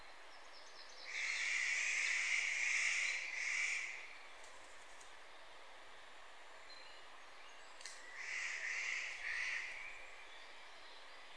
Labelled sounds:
Spotted Nutcracker (Nucifraga caryocatactes)
- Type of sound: call
- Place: Bieszczady Mts., Gmina Cisna, leski, Podkarpackie Voivodeship, Poland
- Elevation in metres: 650
- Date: 2020-05-02 20:30
- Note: mixed forest, automatic record (probably family)